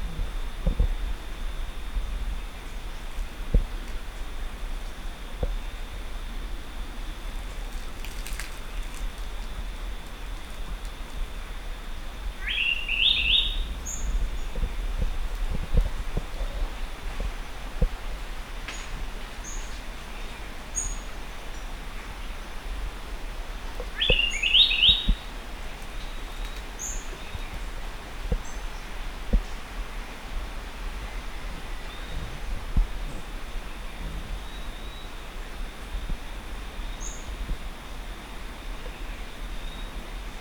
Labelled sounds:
Helmeted Manakin (Antilophia galeata)
- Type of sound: song